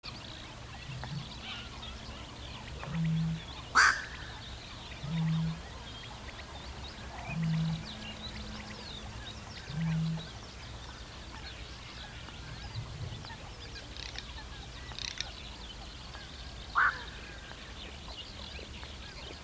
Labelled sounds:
Black-crowned Night Heron (Nycticorax nycticorax)
- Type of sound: flight call
- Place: Priyutnoye, Priyutnenskiy rayon, Respublika Kalmykiya, Russian Federation
- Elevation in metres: 20
- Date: 2017-04-14 04:30